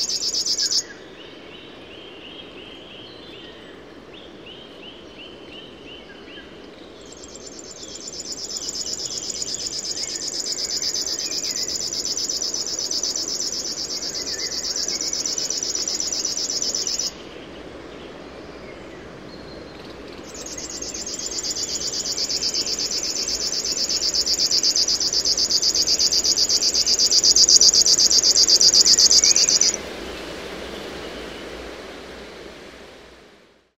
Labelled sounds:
River Warbler (Locustella fluviatilis)
- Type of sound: song